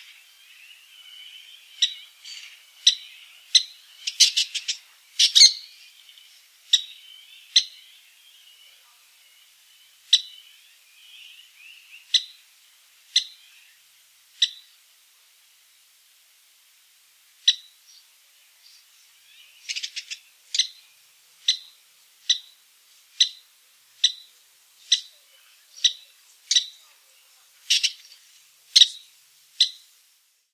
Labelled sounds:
Western Kingbird (Tyrannus verticalis)
- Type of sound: call